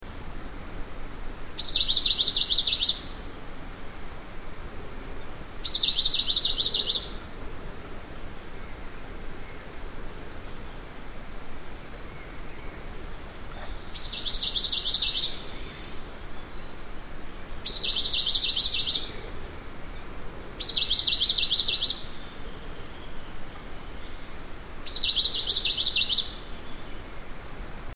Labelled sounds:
Rufous-throated Wren-Babbler (Spelaeornis caudatus)
- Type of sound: song
- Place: Yongkala, Bhutan
- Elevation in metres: 1600
- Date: 2011-07-04 15:10